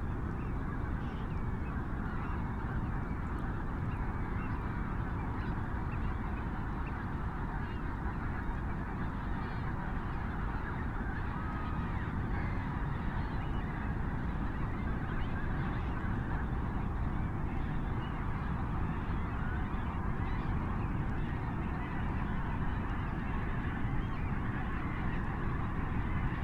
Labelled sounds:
Pink-footed Goose (Anser brachyrhynchus)